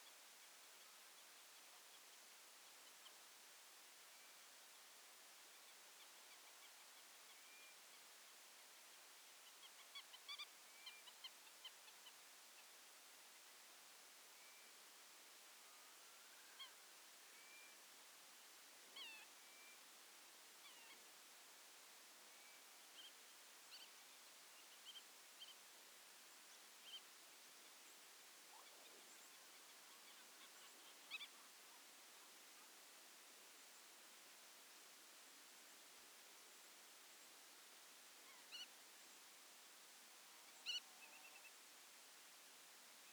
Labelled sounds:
Black-tailed Godwit (Limosa limosa)